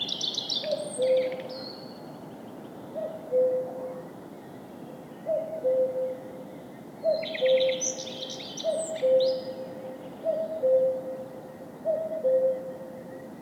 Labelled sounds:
Common Cuckoo (Cuculus canorus)
- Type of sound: song